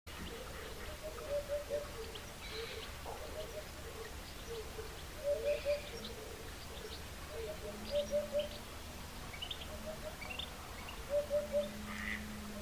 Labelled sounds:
Eurasian Hoopoe (Upupa epops)
- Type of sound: song
- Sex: male
- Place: la lantejuela, sevilla, andalucía, Spain
- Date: 2016-04-07
- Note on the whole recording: El lugar es un mosaico de barbechos, trigales y olivar de secano salpicado por algún arroyo y laguna